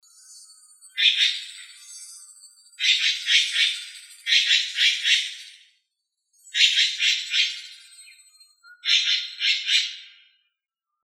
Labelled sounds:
Red-billed Blue Magpie (Urocissa erythroryncha)
- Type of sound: call
- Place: Nanling NNR, Shaoguan, Guangdong, China
- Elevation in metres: 950
- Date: 2022-05-14 15:00